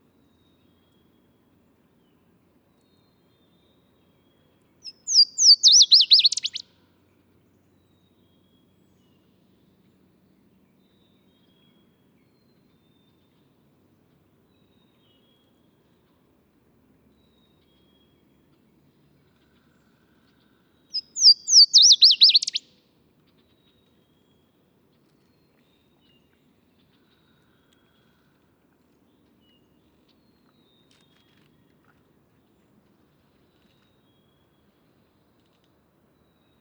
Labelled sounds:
Louisiana Waterthrush (Parkesia motacilla)
- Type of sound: song